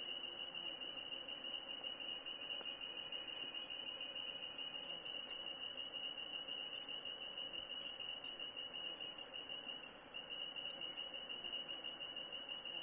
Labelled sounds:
Black-throated Coucal (Centropus leucogaster)
- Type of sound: song